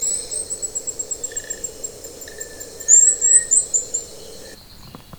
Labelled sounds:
Band-tailed Fruiteater (Pipreola intermedia)
- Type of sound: song
- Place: Apa-Apa, La Paz, BO, Bolivia
- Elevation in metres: 2400
- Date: 2005-12-04 09:14
- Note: track T510. Habitat: Cloudforest. Weather: Clearish, drizzle later. Perch height: 10m. Distance to observer: 15m. Id-ed by: Voice. Sex of main vocalizer: ?. Number vocalizing: 2